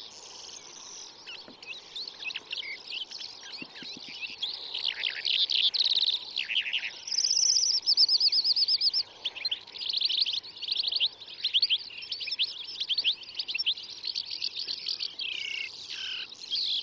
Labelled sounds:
Calandra Lark (Melanocorypha calandra)